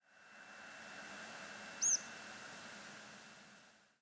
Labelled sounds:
Tree Pipit (Anthus trivialis)
- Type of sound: flight call
- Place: Tychy Hetmańska (near Tychy), Tychy, śląskie, Poland
- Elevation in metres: 260
- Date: 2019-09-11 03:24